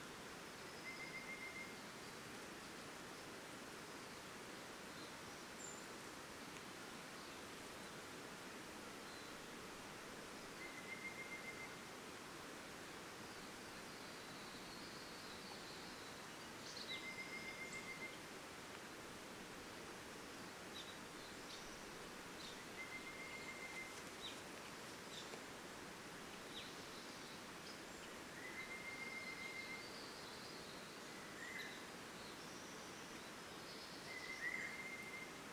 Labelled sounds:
Golden Babbler (Cyanoderma chrysaeum)
- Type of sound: call, song
- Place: Fakim, Kiphire, Nagaland, India
- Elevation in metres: 1900
- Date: 2014-04-08 06:30